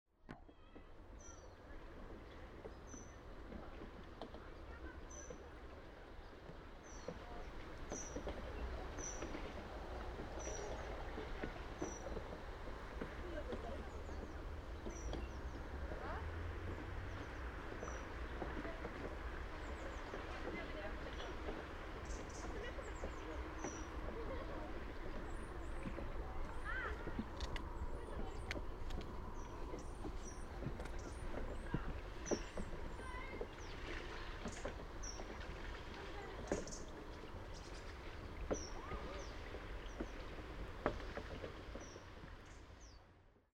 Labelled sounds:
Common Kingfisher (Alcedo atthis)
- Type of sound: call
- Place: Uppsala, Uppsala, Uppsala län, Sweden
- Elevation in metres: 0
- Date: 2018-09-11 09:30